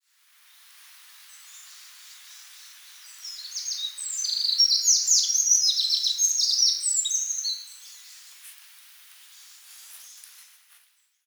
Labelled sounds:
Eurasian Wren (Troglodytes troglodytes)
- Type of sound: song
- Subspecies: mosukei
- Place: Miyakejima, Tokyo, Japan
- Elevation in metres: 60
- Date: 2018-03-16 08:00